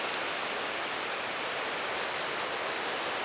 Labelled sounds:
Common Sandpiper (Actitis hypoleucos)
- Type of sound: nocturnal flight call
- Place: Île-de-Sein, Finistère, Bretagne, France
- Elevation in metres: 0
- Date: 2019-10-08 01:00